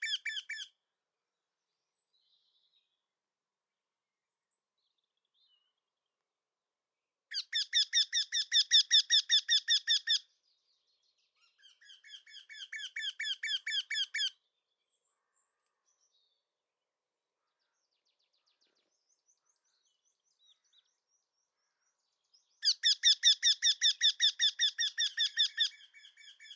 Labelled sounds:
Eurasian Wryneck (Jynx torquilla)